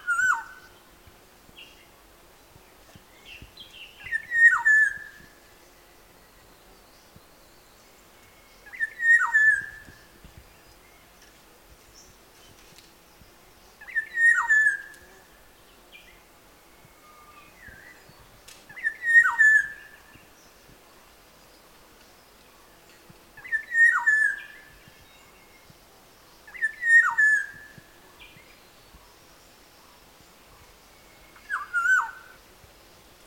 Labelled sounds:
Maroon Oriole (Oriolus traillii)
- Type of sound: song